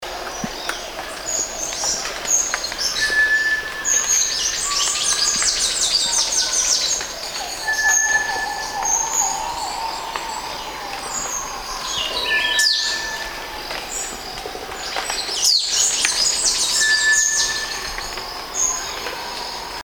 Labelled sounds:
Palm Tanager (Thraupis palmarum)
- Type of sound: song
- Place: Manuripi, Departamento de Pando, Bolivia
- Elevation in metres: 260
- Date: 2019-08-22 07:09
- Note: High pitched songs from canopy birds in high forest